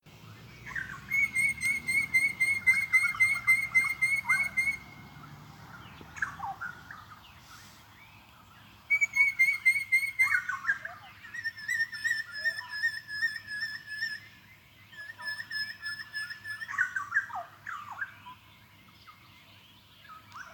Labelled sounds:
Yellow-throated Miner (Manorina flavigula)
- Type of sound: dawn song
- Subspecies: lutea
- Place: Batchelor, Coomalie Shire, Northern Territory, Australia
- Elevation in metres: 110
- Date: 2021-08-22 06:35